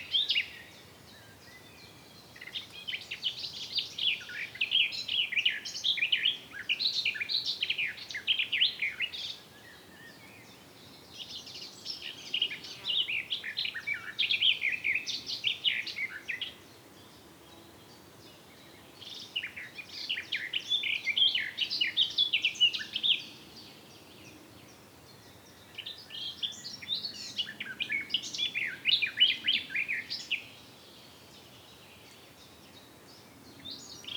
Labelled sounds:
Garden Warbler (Sylvia borin)
- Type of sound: song